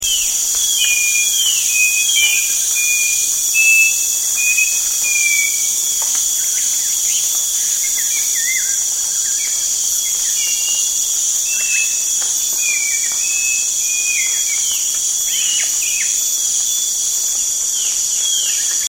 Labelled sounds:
Striated Wren-Babbler (Ptilocichla mindanensis)
- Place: PICOP, Bislig, Mindanao, Philippines
- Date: 2009-05-06 11:00